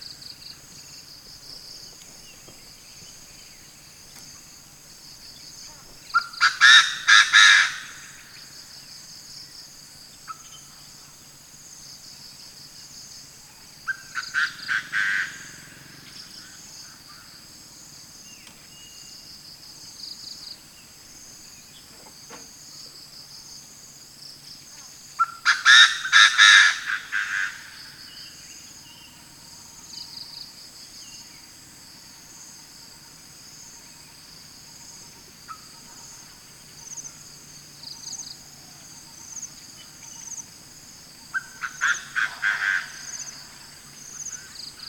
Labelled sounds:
Chinese Francolin (Francolinus pintadeanus)
- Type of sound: call